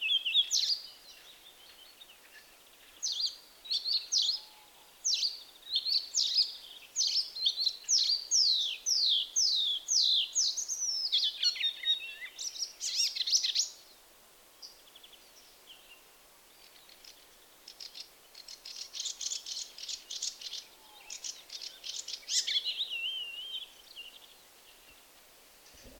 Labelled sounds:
Icterine Warbler (Hippolais icterina)
- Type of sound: song